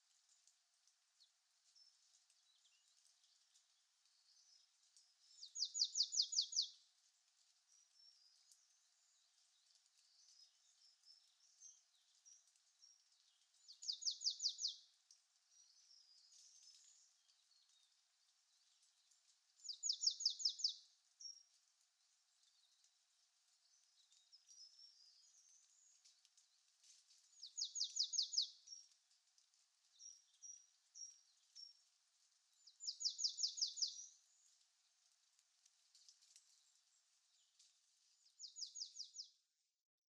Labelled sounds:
Marsh Tit (Poecile palustris)
- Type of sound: song